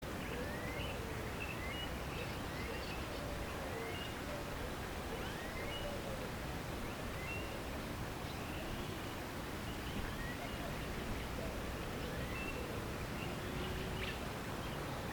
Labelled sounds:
Smooth-billed Ani (Crotophaga ani)
- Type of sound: call
- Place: Puerto Plata, Dominican Republic
- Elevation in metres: 60
- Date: 2015-01-24 15:30